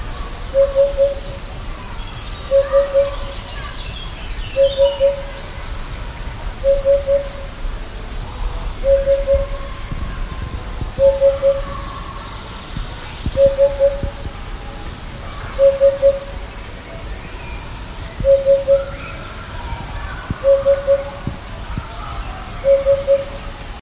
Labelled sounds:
Eurasian Hoopoe (Upupa epops)
- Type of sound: song